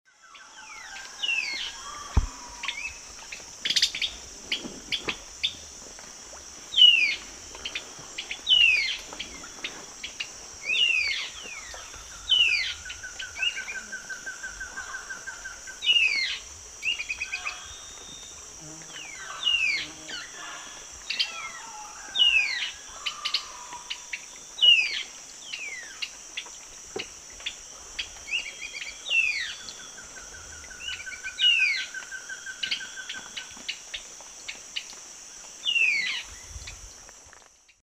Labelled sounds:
Silvered Antbird (Sclateria naevia)
- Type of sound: call, subsong
- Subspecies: argentata
- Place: Orellana: Laguna Añangu ('Napo Wildlife Center'), s-bank Río Napo, Ecuador
- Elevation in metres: 225
- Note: Moore et al. 2013: Bird Sounds of Ecuador DVD Excited pair